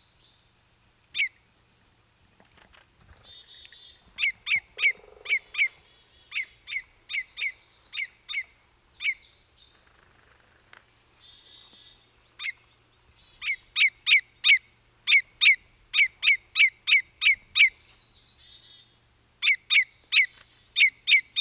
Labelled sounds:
Ruby-crowned Kinglet (Corthylio calendula)